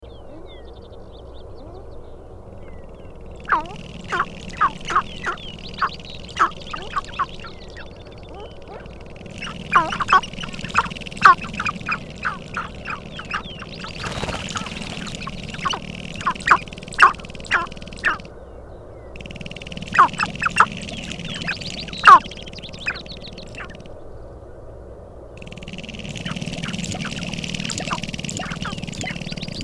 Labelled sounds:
Sharp-tailed Grouse (Tympanuchus phasianellus)
- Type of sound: drumming, song
- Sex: male
- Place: Trapper Mine, Moffat Co., Colorado, United States
- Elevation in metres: 1900
- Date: 2015-04-24 05:53